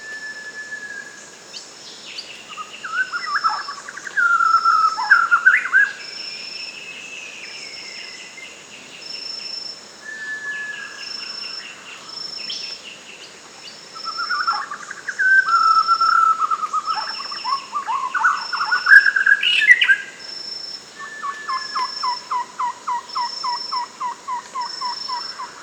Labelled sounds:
White-crowned Shama (Copsychus stricklandii)
- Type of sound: song